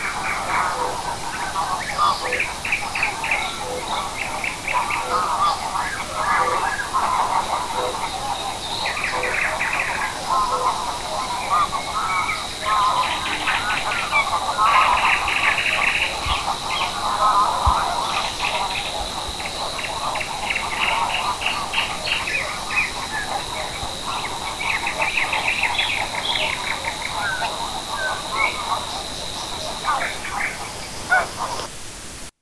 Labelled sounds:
Savi's Warbler (Locustella luscinioides)
- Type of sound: song
- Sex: male
- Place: Skara Municipality, Västra Götaland County, Sweden
- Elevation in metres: 120
- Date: 2023-06-04 22:20